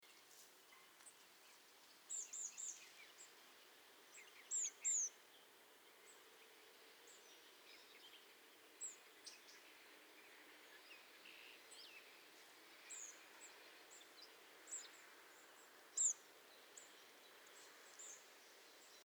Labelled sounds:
Olive-backed Pipit (Anthus hodgsoni)
- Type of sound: alarm call
- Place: Luojing Water Conservation Forest, Shanghai, China
- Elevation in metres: 0
- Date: 2018-12-25 08:43